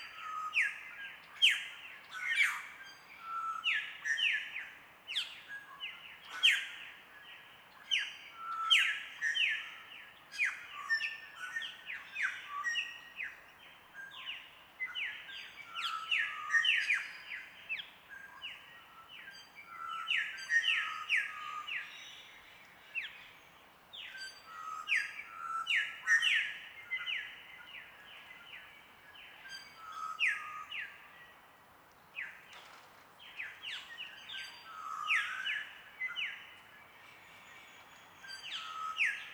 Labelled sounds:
Australasian Figbird (Sphecotheres vieilloti)
- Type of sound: song